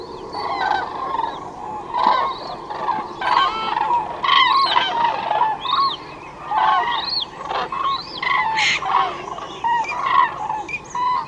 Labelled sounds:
Common Crane (Grus grus)
- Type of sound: call
- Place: Arrondissement de Dax (near Saint-Martin-de-Seignanx), Landes, Nouvelle-Aquitaine, France
- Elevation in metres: 0
- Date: 2022-02-12 17:00